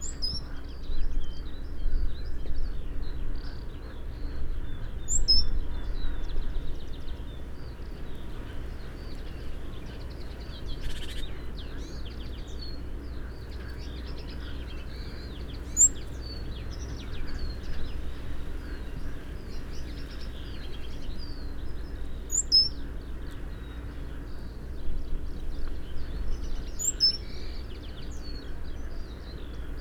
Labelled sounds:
Great Tit (Parus major)
- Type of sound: call